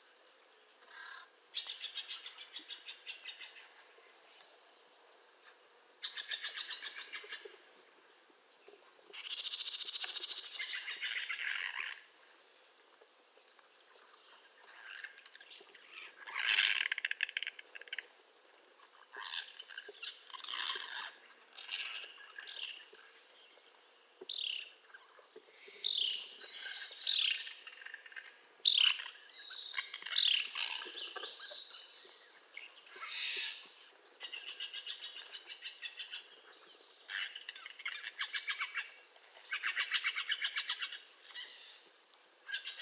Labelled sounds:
Steller's Jay (Cyanocitta stelleri)
- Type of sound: call